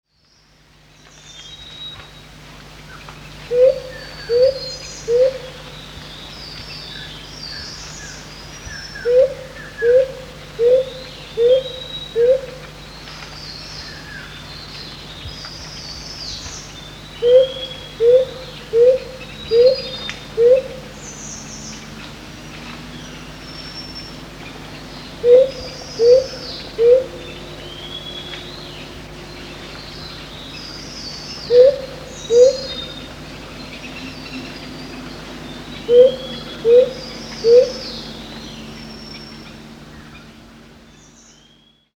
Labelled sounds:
Bare-headed Laughingthrush (Melanocichla calva)
- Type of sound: song
- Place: Mount Kinabalu, Sabah, Borneo, Malaysia
- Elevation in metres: 1700